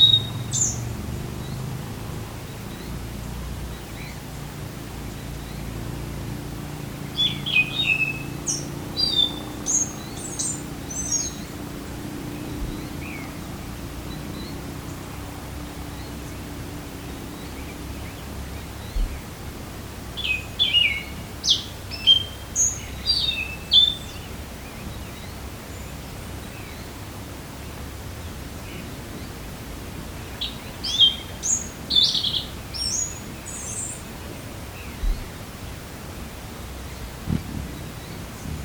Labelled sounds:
Andean Slaty Thrush (Turdus nigriceps)
- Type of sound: song